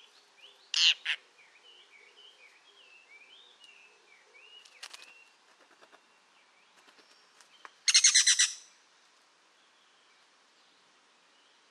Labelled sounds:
Chestnut-winged Cuckoo (Clamator coromandus)